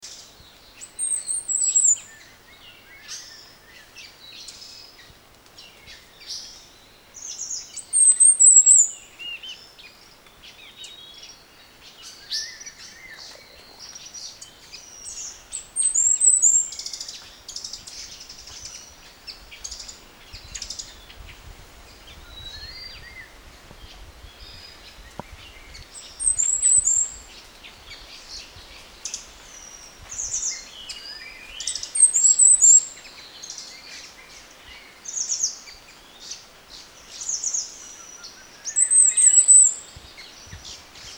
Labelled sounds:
Chestnut-crowned Warbler (Phylloscopus castaniceps)
- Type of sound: song
- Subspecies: butleri
- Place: Bukit Fraser, border of Pahang and Selangor, Malaysia
- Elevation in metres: 1275
- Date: 2009-11-26 10:35